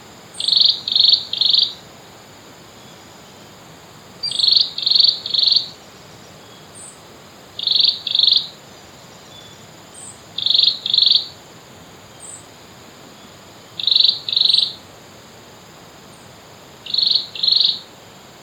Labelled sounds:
Dark-necked Tailorbird (Orthotomus atrogularis)
- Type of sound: call
- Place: Kledang Saiong Forest Eco Park (near Ipoh), Perak, Malaysia
- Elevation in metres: 110
- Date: 2022-05-05 10:00